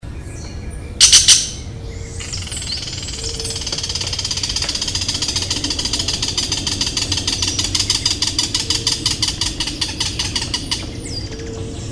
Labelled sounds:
Squirrel Cuckoo (Piaya cayana)
- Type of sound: song
- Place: Parque Nacional Natural Macuira, Colombia
- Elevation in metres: 500
- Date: 2005-07-05 08:00